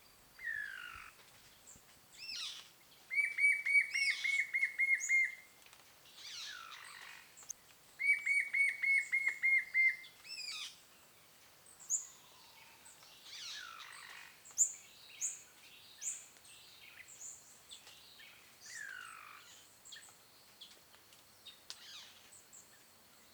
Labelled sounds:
White-shouldered Fire-eye (Pyriglena leucoptera)